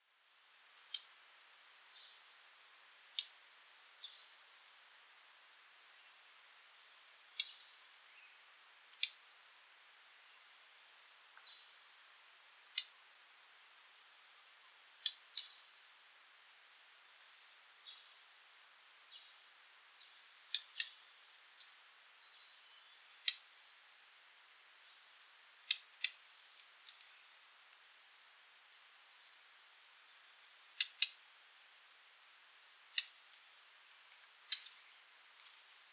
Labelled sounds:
Siberian Blue Robin (Larvivora cyane)
- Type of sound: call
- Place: Green Climbers Home, Thakhek, Khammouane, Laos
- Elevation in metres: 250
- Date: 2022-02-26 07:45
- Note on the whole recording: female calling while moving / feeding on the ground, under dense cover; probably same bird as XC708023